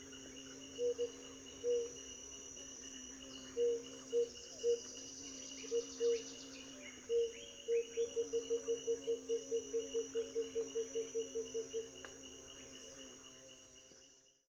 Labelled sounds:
Tambourine Dove (Turtur tympanistria)
- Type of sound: song